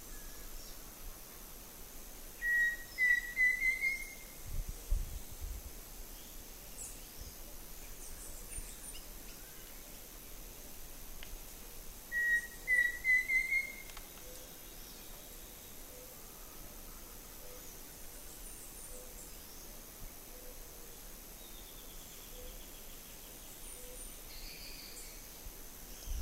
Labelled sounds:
Pheasant Cuckoo (Dromococcyx phasianellus)